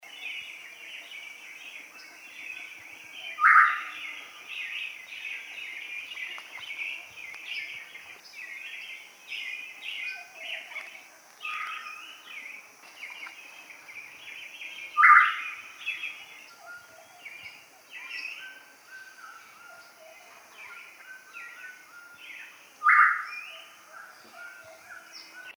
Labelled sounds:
Black-capped Tinamou (Crypturellus atrocapillus)
- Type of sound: song
- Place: Rio Chandless, Parque Estadual Chandless, Manoel Urbano, Acre, Brazil
- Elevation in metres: 190
- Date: 2008-02-15 15:45
- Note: DCB 600-9